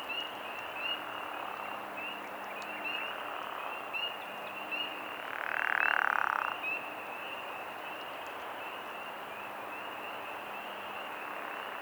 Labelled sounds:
Pickerel Frog (Lithobates palustris)
- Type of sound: advertisement call
- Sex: male
- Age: adult
- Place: GWNF, Bealer's Ferry Pond, Page County, Virginia, United States
- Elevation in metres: 200
- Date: 2024-03-28 11:29